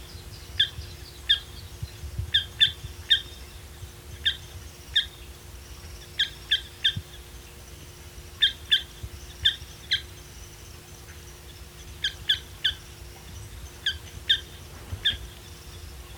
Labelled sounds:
Zimmer's Tapaculo (Scytalopus zimmeri)
- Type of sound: call